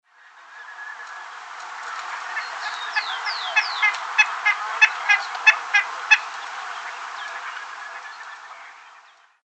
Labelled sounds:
Magellanic Snipe (Gallinago magellanica)
- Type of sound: song
- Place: Punta Arenas, XII Region, Chile
- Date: 1999-11-13